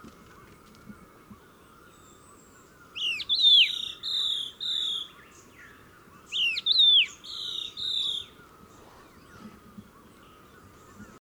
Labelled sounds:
Bhutan Laughingthrush (Trochalopteron imbricatum)